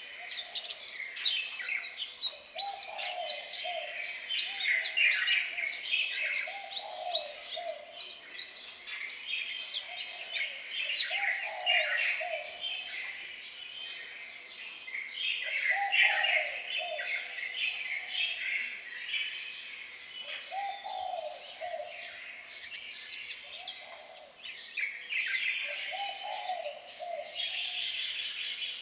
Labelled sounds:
Swinhoe's White-eye (Zosterops simplex)